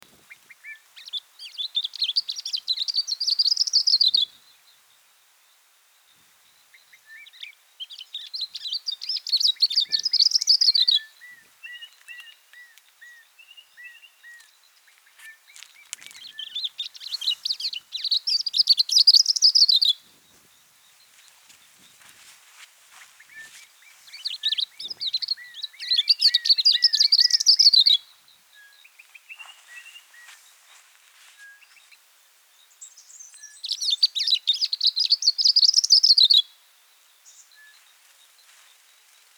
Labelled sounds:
Cape Grassbird (Sphenoeacus afer)
- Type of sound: song
- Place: Greater Hermanus (near Stanford), Overberg District Municipality, Western Cape, South Africa
- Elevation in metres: 20
- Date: 2018-07-29 13:47